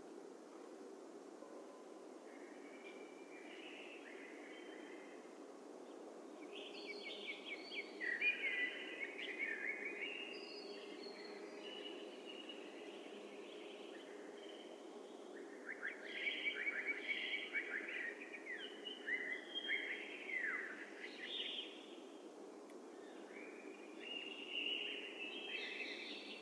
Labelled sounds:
Chinese Blackbird (Turdus mandarinus)
- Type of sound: dawn song
- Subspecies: mandarinus
- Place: Tianlin Community, Shanghai, China
- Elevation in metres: 10
- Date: 2022-03-14 05:00
- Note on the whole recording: Tascam DR-44WL dawn chorus recorded from 4.08am to 5.56am